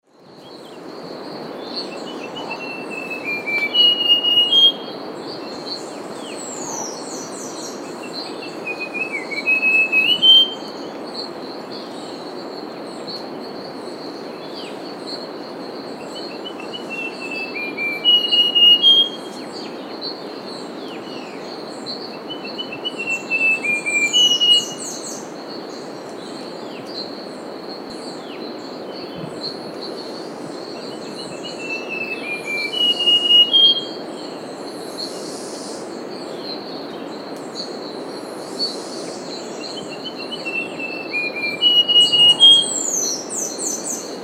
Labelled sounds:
Russet-crowned Warbler (Myiothlypis coronata)
- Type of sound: song
- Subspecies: orientalis
- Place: Parque Nacional Podocarpus, San Francisco, Zamora Chinchipe, Ecuador
- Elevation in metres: 2200
- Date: 2014-12-17 06:15